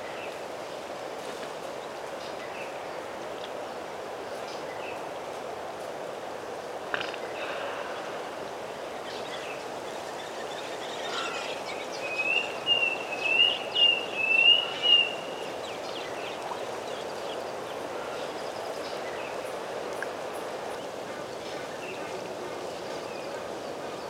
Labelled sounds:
Klaas's Cuckoo (Chrysococcyx klaas)
- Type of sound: song